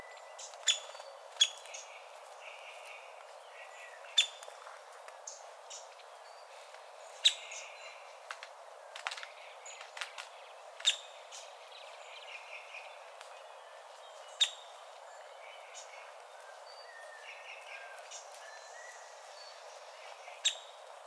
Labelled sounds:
Smoky-brown Woodpecker (Leuconotopicus fumigatus)
- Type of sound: call
- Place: Maguey Road, San Luis Potosi, Mexico
- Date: 2005-12-30 8:30